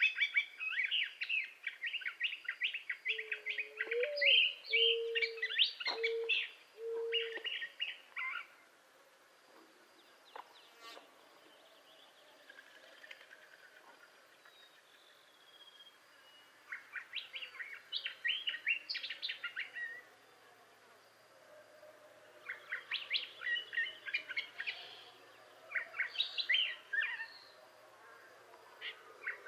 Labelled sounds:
Curve-billed Thrasher (Toxostoma curvirostre)
- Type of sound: song